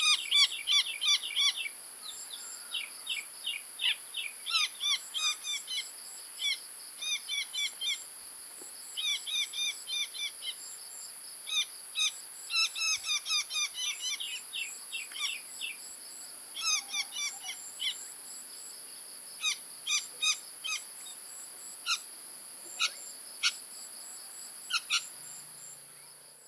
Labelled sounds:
Burmese Shrike (Lanius collurioides)
- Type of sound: call